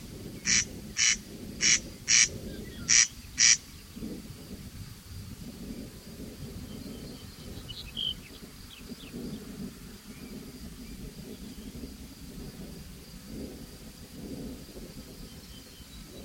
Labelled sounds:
Corn Crake (Crex crex)
- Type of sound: song